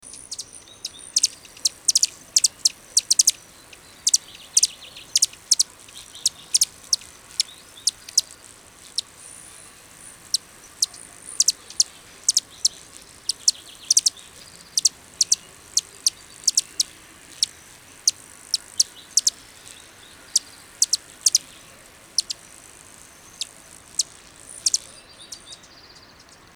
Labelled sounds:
Calliope Hummingbird (Selasphorus calliope)
- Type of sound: call
- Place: Castle Rock, Douglas Co., Colorado, United States
- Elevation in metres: 1900
- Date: 2014-07-21 08:00
- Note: Natural vocalization; calls from a male bird visiting the same feeder as the bird in XC188263, but I am not sure if it is the same individual bird or not